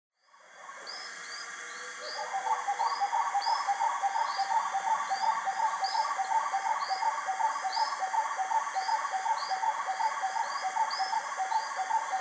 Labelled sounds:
Spot-winged Wood Quail (Odontophorus capueira)
- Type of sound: song
- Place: Intervales State Park. Residential area, Brazil
- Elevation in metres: 850
- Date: 2013-12-26 17:27